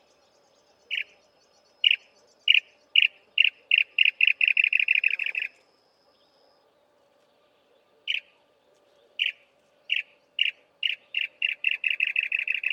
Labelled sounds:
Little Rush Warbler (Bradypterus baboecala)
- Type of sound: song
- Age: adult
- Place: Makana Local Municipality (near Makhanda), Western District, Eastern Cape, South Africa
- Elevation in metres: 440
- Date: 2021-12-13 08:30
- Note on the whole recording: Bird heard singing from some reeds on the edge of a river in the early morning in early summer